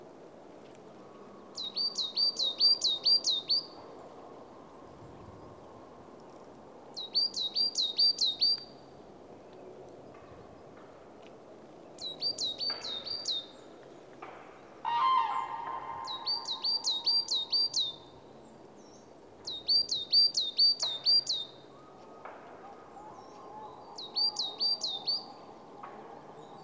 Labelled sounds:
Coal Tit (Periparus ater)
- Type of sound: song
- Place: Augustów Forest, Poland
- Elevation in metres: 140
- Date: 2014-03-14 09:30